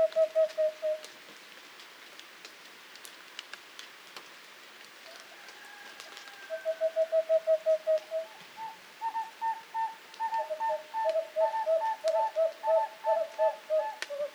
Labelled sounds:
Whiskered Screech Owl (Megascops trichopsis)